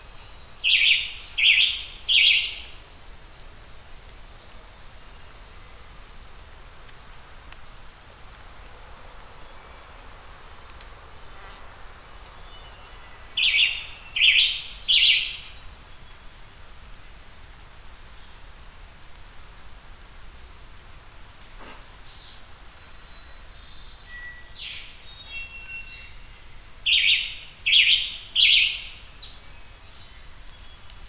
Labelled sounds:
Flame-colored Tanager (Piranga bidentata)